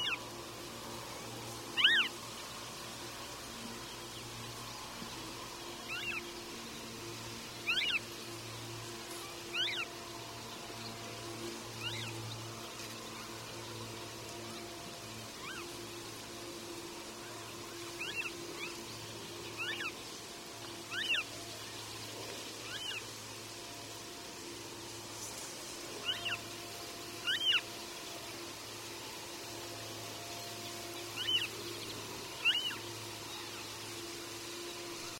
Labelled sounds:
Western Marsh Harrier (Circus aeruginosus)
- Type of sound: flight call